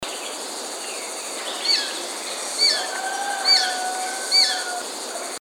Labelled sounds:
Chinese Sparrowhawk (Accipiter soloensis)
- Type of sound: call
- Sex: male
- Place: north of Wuyuan, Huangshan, Anhui, China
- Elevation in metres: 160
- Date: 2014-05-15 11:47